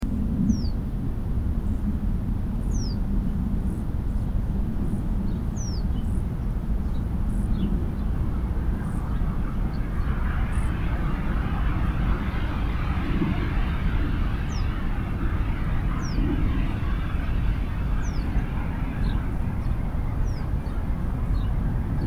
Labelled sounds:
Common Reed Bunting (Emberiza schoeniclus)
- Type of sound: call
- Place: Trento (near Località Produttiva I), Provincia di Trento, Trentino-Alto Adige, Italy
- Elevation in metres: 220
- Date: 2018-09-25 13:30